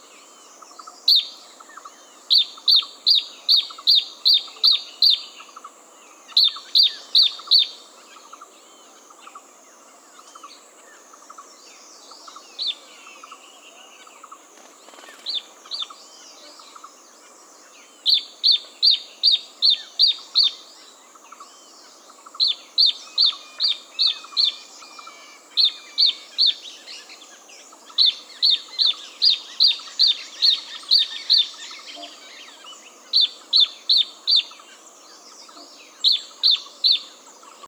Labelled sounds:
Hill Prinia (Prinia superciliaris)
- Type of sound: call